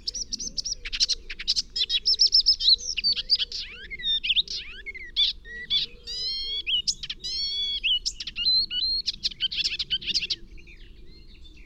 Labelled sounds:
Icterine Warbler (Hippolais icterina)
- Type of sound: song